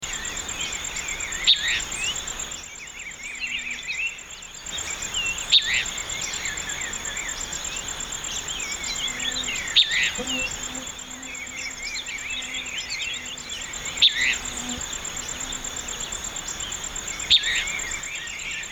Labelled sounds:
Lesser Elaenia (Elaenia chiriquensis)
- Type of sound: call, song
- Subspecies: albivertex
- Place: Itenez, Beni Department, Bolivia
- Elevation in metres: 280
- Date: 2018-10-12 06:45